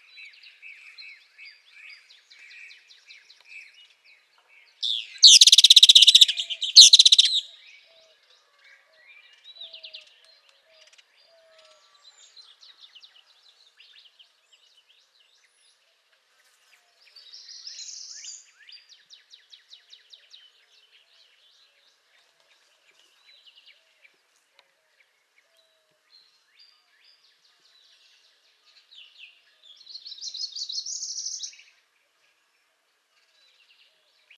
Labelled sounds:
Tropical Parula (Setophaga pitiayumi)
- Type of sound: song